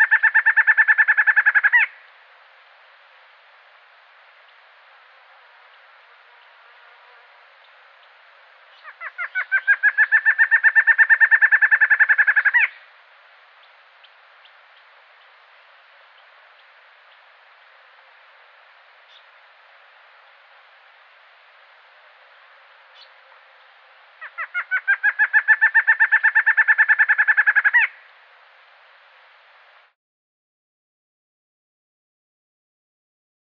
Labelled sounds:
Barred Antshrike (Thamnophilus doliatus)
- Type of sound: song